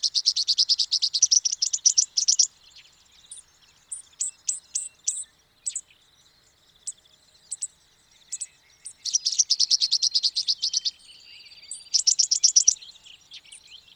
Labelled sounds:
Worthen's Sparrow (Spizella wortheni)
- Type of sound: dawn song